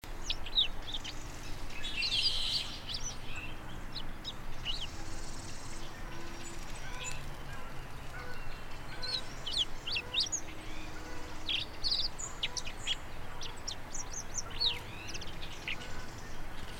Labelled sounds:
Sooty Fox Sparrow (Passerella unalaschcensis)
- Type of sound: subsong
- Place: Swan Lake, Victoria, Vancouver Island, BC, Canada
- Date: 2013-03-17 08:32